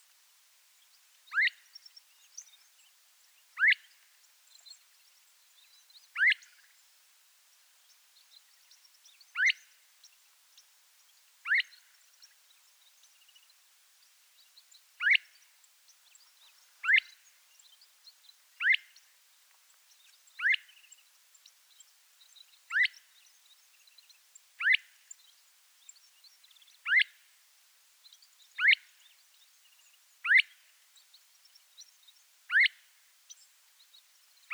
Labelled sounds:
LeConte's Thrasher (Toxostoma lecontei)
- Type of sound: call